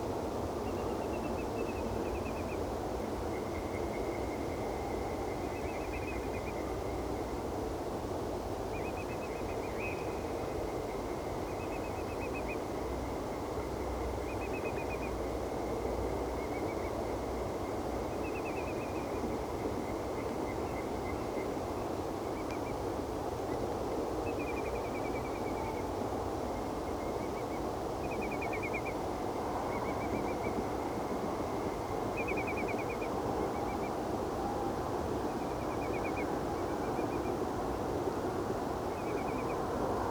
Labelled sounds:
Eurasian Whimbrel (Numenius phaeopus)
- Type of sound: nocturnal flight call